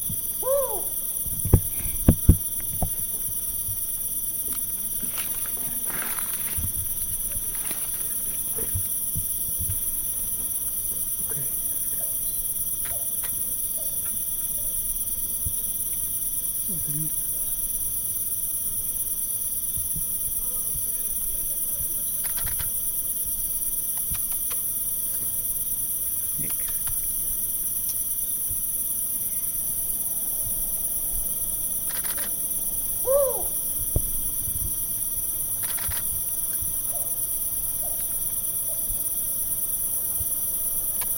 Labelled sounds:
Black-and-white Owl (Strix nigrolineata)
- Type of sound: call
- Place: Reserva Buenaventura (Urna de Buenaventura), Piñas, El Oro, Ecuador
- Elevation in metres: 950
- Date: 2020-02-11 20:08